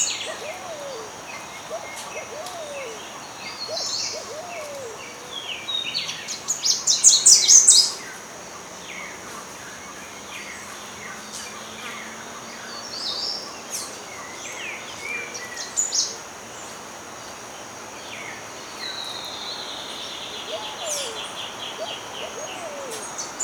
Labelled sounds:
Rufous-capped Warbler (Basileuterus rufifrons)
- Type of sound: song